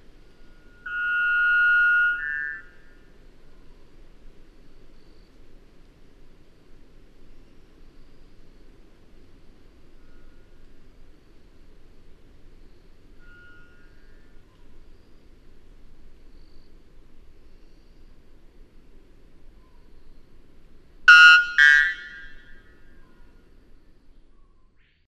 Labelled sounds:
White Bellbird (Procnias albus)
- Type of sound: song